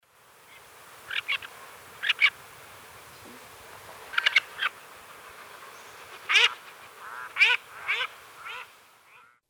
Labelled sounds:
Andean Teal (Anas andium)
- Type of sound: call, flight call
- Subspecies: andium
- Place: Azuay: Laguna Llaviuco, Cajas plateau, Ecuador
- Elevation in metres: 3150
- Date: 1992-09-03